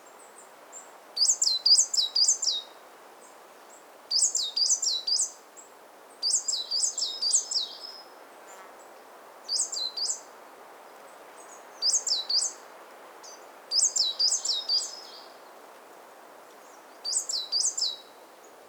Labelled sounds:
Coal Tit (Periparus ater)